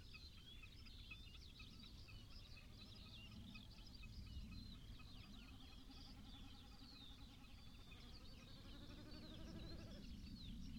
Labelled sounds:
Common Snipe (Gallinago gallinago)